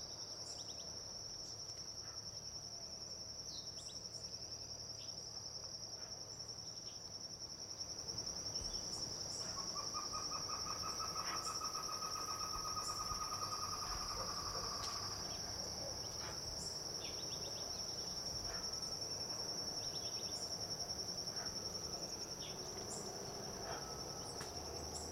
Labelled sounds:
Great Antshrike (Taraba major)
- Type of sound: song